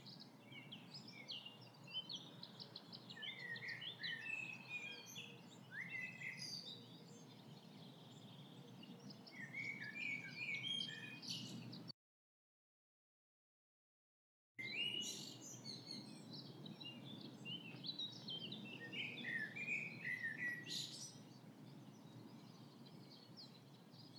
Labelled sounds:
Common Blackbird (Turdus merula)
- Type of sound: song